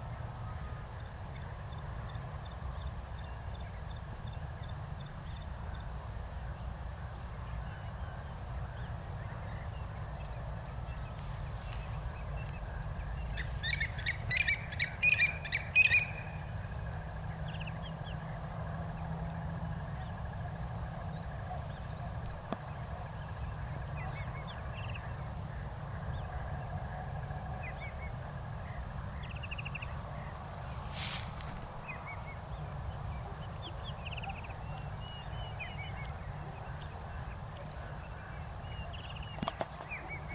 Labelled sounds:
Orange River Francolin (Scleroptila gutturalis)
- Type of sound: call